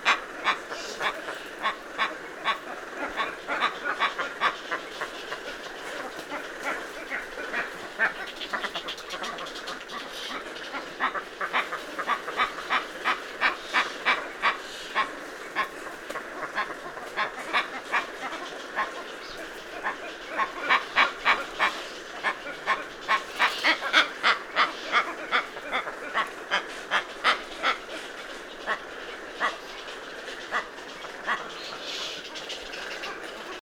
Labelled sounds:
Boat-billed Heron (Cochlearius cochlearius)
- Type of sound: call